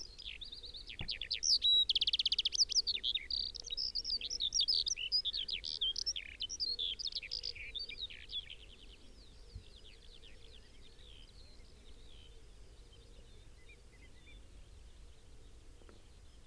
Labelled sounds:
Eurasian Skylark (Alauda arvensis)
- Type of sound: song
- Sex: male
- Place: Ryedale District (near West Lutton), North Yorkshire, England, United Kingdom
- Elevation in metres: 120
- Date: 2015-07-05 05:52